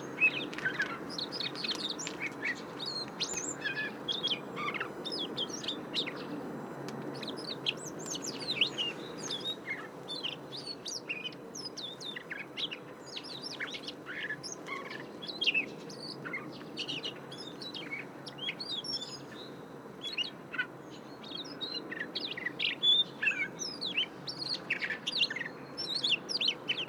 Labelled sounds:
Siberian Rubythroat (Calliope calliope)
- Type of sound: subsong